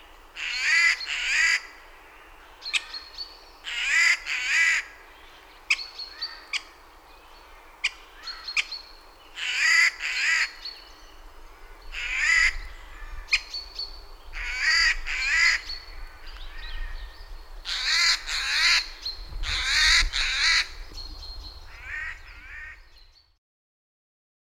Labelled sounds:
Eurasian Jay (Garrulus glandarius)